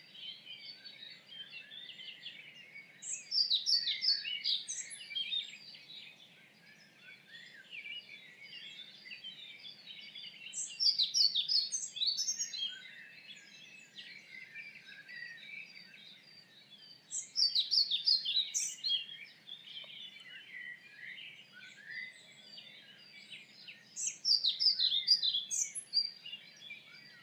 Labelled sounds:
European Pied Flycatcher (Ficedula hypoleuca)